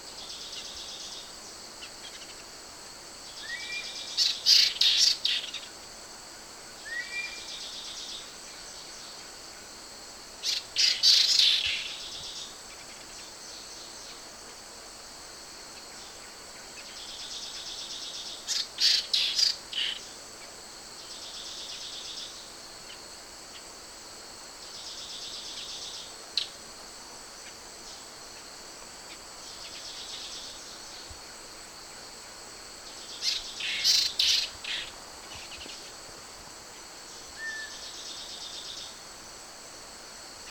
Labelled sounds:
Pin-striped Tit-Babbler (Mixornis gularis)